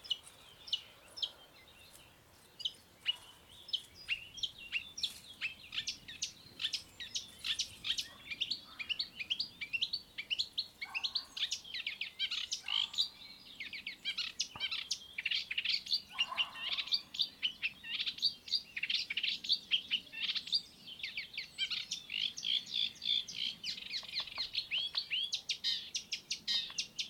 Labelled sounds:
Marsh Warbler (Acrocephalus palustris)
- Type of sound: song